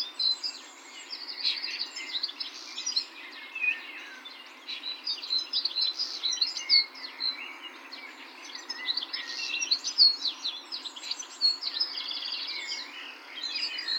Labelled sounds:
European Goldfinch (Carduelis carduelis)